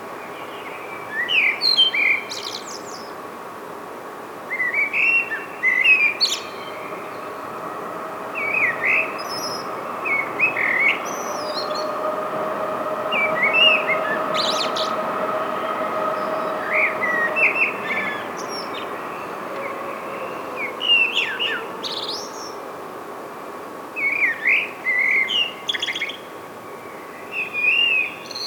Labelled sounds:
Common Blackbird (Turdus merula)
- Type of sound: song